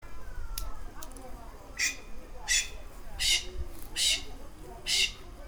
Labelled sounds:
Lady Amherst's Pheasant (Chrysolophus amherstiae)
- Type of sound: song
- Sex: male
- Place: Moscow Zoo, Russian Federation
- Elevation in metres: 140
- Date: 2019-04-20 12:00
- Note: Aviary of the Moscow Zoo